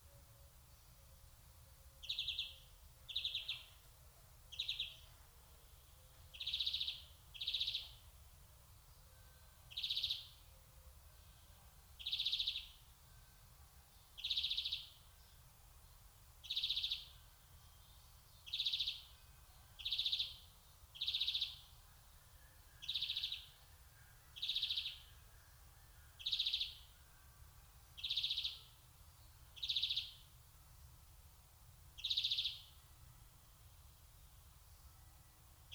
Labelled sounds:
European Greenfinch (Chloris chloris)
- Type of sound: song